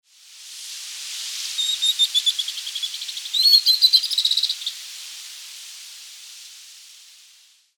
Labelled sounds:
Chilean Seaside Cinclodes (Cinclodes nigrofumosus)
- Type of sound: song
- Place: Punta de Tralca, San Antonio, V Region, Chile
- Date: 2003-10-15